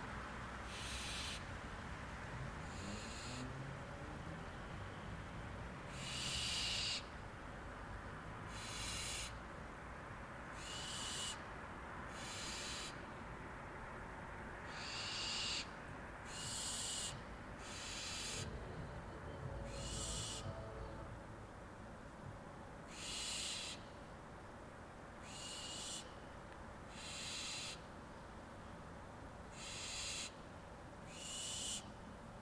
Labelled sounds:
Western Barn Owl (Tyto alba)